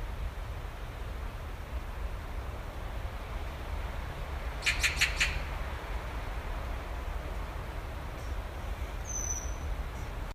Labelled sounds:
Blue Whistling Thrush (Myophonus caeruleus)
- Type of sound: call